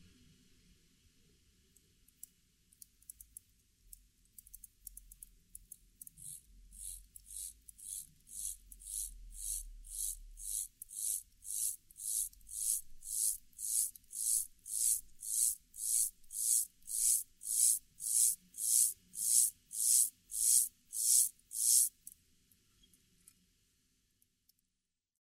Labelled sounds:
Mottled Grasshopper (Myrmeleotettix maculatus)
- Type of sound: calling song